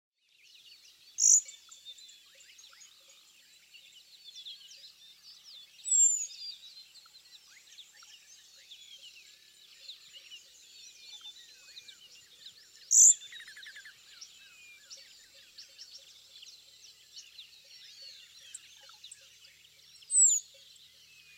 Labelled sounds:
Bare-eyed Thrush (Turdus tephronotus)
- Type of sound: call
- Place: Near Lembeni, Kilimanjaro, Tanzania
- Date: 2019-11-07 07:30